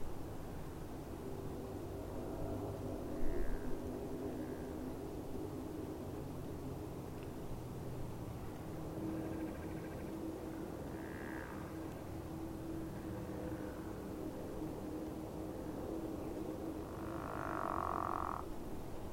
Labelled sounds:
Pickerel Frog (Lithobates palustris)
- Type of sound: advertisement call